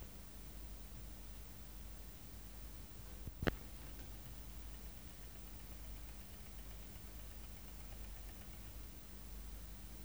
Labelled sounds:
Fuss' Bright Bush-cricket (Poecilimon fussii)
- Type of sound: calling song
- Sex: male
- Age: adult
- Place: Budapest, Hungary
- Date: 1991-08-08
- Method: studio recording
- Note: Filename: pofu9106_125.wav; light: position-detection lamp; tape no.: R91-1